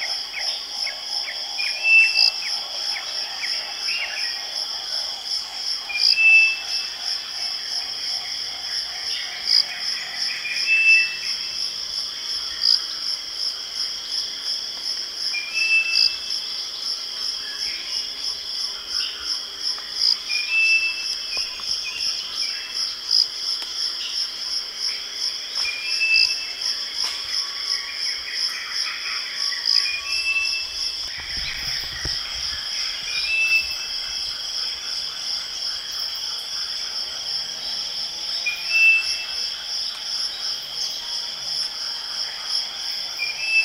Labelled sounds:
Blackcap Illadopsis (Illadopsis cleaveri)
- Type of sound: song